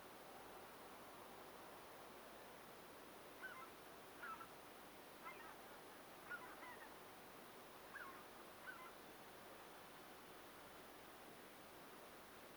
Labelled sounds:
Greater White-fronted Goose (Anser albifrons)
- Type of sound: flight call, nocturnal flight call
- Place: Wijk bij Duurstede, Utrecht, Netherlands
- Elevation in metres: 4
- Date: 2019-03-18 23:45